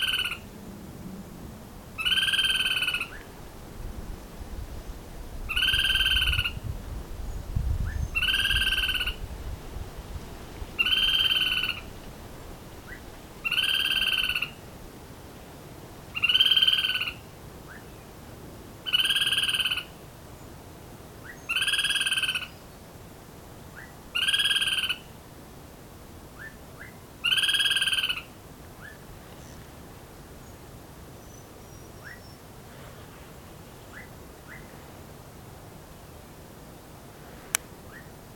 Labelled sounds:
Spillmann's Tapaculo (Scytalopus spillmanni)
- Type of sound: song